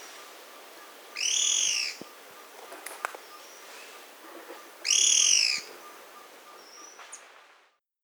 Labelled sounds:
Pale-eyed Pygmy Tyrant (Atalotriccus pilaris)
- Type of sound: call, song
- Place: Ecoparque Los Besotes, Valledupar, Cesar, Colombia
- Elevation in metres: 900
- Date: 2018-12-08 09:00